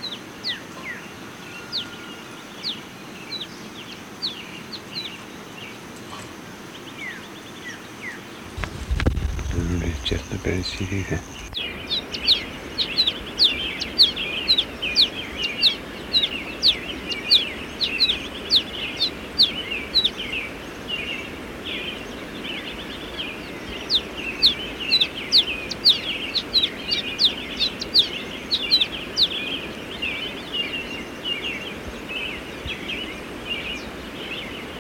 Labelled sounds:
Chestnut-bellied Seedeater (Sporophila castaneiventris)
- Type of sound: song